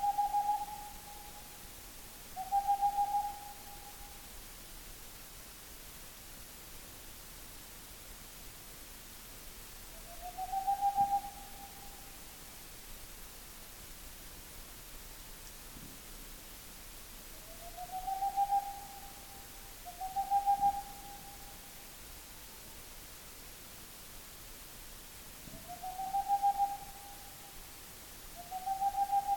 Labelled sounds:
Boreal Owl (Aegolius funereus)
- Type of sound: song